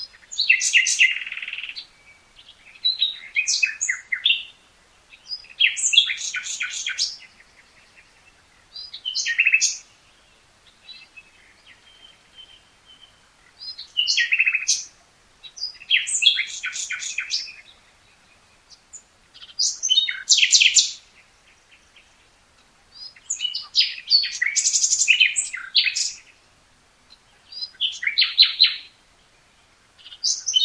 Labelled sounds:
Common Nightingale (Luscinia megarhynchos)
- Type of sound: song